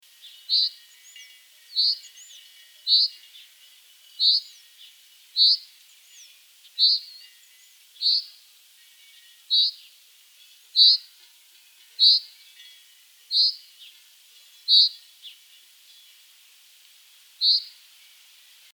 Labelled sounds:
Common Chaffinch (Fringilla coelebs)
- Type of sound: call
- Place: El Barco de Ávila - Piedrahíta (Alto Tormes y Valle del Corneja) (near Hoyos del Espino), Ávila, Castilla y León, Spain
- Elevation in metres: 1400
- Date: 2017-04-30 11:00